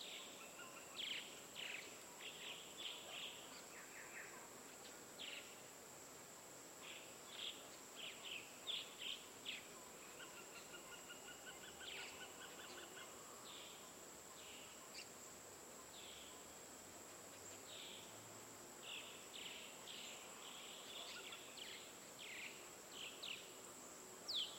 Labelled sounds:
Grey-breasted Martin (Progne chalybea)
- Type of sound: song
- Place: Parque Zoobotanico/UFAC, Rio Branco, Acre, Brazil
- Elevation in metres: 160
- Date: 2016-10-23 10:20